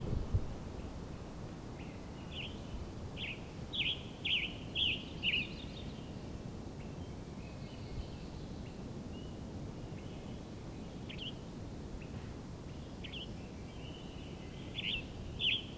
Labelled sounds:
Western Tanager (Piranga ludoviciana)
- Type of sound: song
- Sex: male
- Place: Bowman Lake GNP, Flathead County, Montana, United States
- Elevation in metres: 1200
- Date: 2016-06-16 19:46